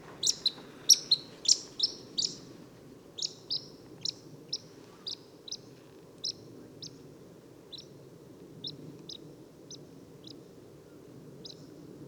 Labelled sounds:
Eurasian Woodcock (Scolopax rusticola)
- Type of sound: song
- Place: De Koog, Texel, Noord-Holland, Netherlands
- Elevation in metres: 10
- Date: 2016-06-10 23:00
- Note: In display flight